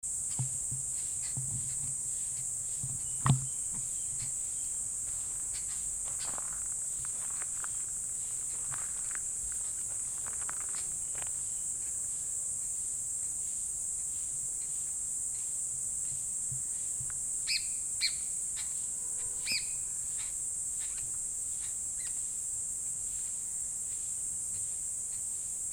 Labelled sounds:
Jungle Babbler (Argya striata)
- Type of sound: alarm call, call
- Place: Singinawa Jungle Lodge, outskirts of Kanha Tiger Reserve, near Baihar, Balaghat, Madhya Pradesh, India
- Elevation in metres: 550
- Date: 2017-05-07 17:30
- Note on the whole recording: A flock of around 5-7 birds was seen. Through most of the recording, you will hear a low volume warble made by one of the individual from the flock, probably the sentinel. At the 0:17 seconds mark, there are few high pitched calls made by the same individual. At the 1:00 minute mark, there are some raucous calls, which were given when the group gathered together